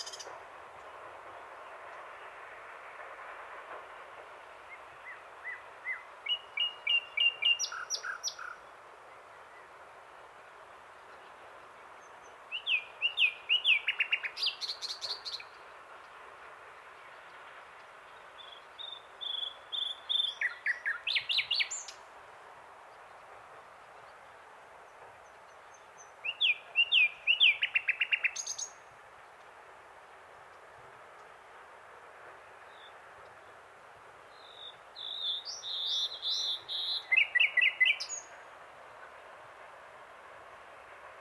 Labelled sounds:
Common Nightingale (Luscinia megarhynchos)
- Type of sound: song